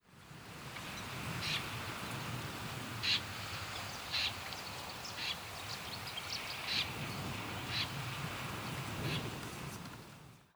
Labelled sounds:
Common Snipe (Gallinago gallinago)
- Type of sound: call
- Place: Sentina Natural Regional Reserve, San Benedetto del Tronto, AP, Italy
- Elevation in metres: 0
- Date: 2019-03-09 12:00
- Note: Feeding in shallow water at a little pond